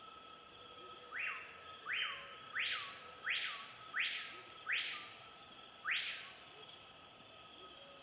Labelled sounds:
Screaming Piha (Lipaugus vociferans)
- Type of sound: call
- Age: adult
- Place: Trilha da castanheira - FLONA de Carajás, Brazil
- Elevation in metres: 700
- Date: 2023-09-10 6:00
- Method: in the hand